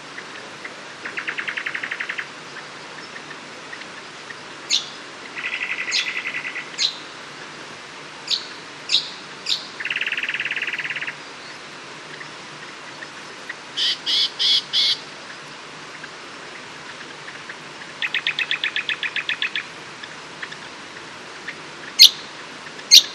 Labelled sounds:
Grey-eared Honeyeater (Lichmera incana)
- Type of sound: song